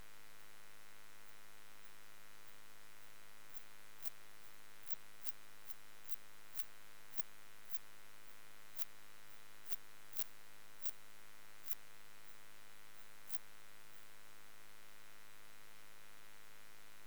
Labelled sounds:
Pink Bright Bush-cricket (Poecilimon roseoviridis)